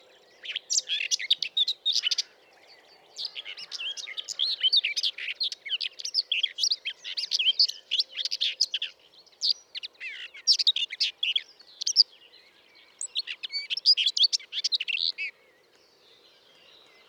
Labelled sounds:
Common Whitethroat (Curruca communis)
- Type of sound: song
- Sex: male
- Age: adult
- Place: Arrondissement de Montbard (near Sainte-Colombe), Côte-d'Or, Bourgogne-Franche-Comté, France
- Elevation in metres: 480
- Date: 2023-05-02 09:00
- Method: in the hand